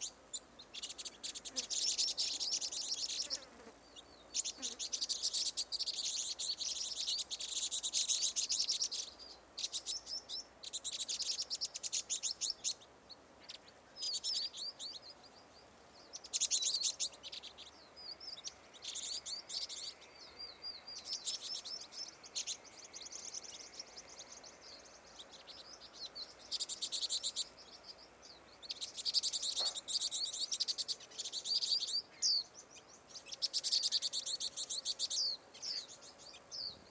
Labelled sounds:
Vinous-throated Parrotbill (Sinosuthora webbiana)
- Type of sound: call